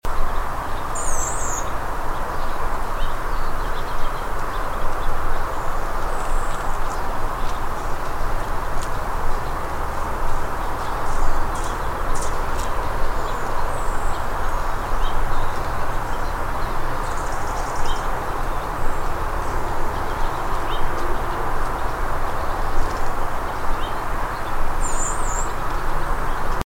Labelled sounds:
Spotted Towhee (Pipilo maculatus)
- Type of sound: call
- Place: Swan Lake, Victoria, Vancouver Island, BC, Canada
- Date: 2012-08-26 06:50